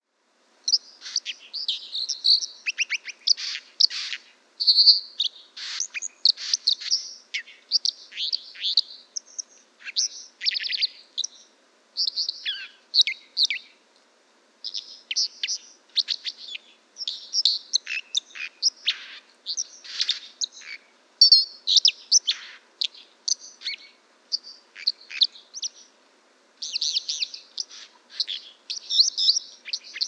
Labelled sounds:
White-throated Dipper (Cinclus cinclus)
- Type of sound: song
- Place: Utifällan, Lycksele Municipality, Västerbottens län, Sweden
- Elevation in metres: 170
- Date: 2020-02-19 11:00
- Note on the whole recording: Edited (filtered and amplified) version of XC528684